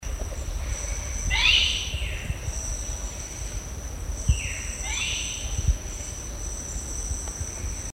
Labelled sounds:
Song Parrot (Geoffroyus heteroclitus)
- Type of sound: flight call
- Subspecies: heteroclitus
- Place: Solomon Islands Tawaitara 3 km E Kirakira, Makira, Solomon Islands
- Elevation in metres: 20
- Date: 2006-11-23 17:58